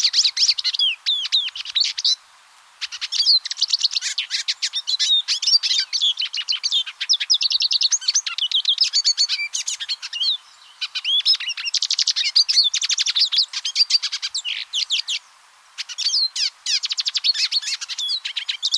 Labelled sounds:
Hooded Siskin (Spinus magellanicus)